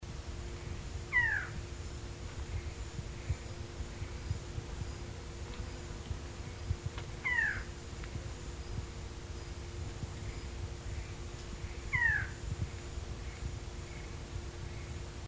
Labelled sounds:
Plain-winged Antshrike (Thamnophilus schistaceus)
- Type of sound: call
- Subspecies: dubius
- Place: Zamora-Chinchipe: 'Labyrinth' trail, Nangaritza Valley, Ecuador
- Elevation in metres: 1040
- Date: 2010-08-08 12:15